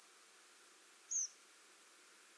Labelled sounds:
Tree Pipit (Anthus trivialis)
- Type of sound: nocturnal flight call
- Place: Coulaines, Sarthe, Pays de la Loire, France
- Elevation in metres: 50
- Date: 2020-08-05 04:00